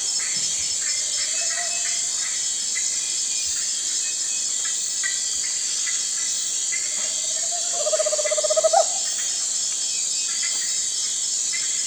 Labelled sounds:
Tropical Screech Owl (Megascops choliba)
- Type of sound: song